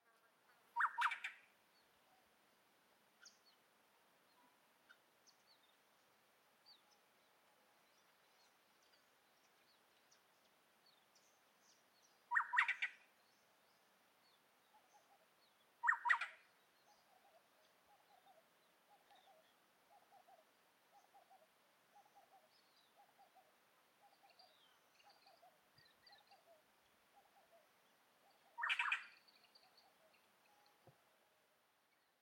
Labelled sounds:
Yellow-crowned Gonolek (Laniarius barbarus)
- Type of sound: song
- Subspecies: barbarus
- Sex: female, male
- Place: Guereo, Thiès, Senegal
- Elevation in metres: 0
- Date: 2016-05-15 08:00
- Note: Pair duetting on edge of mangrove